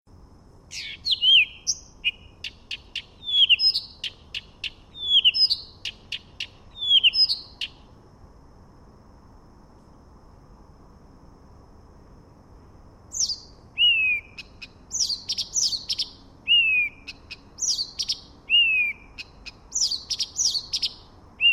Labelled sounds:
Blyth's Reed Warbler (Acrocephalus dumetorum)
- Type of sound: song
- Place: Hagby ekopark, Täby, Stockholms län, Sweden
- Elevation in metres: 10
- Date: 2016-06-12 00:00
- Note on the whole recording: SNR 59dB(ISO/ITU)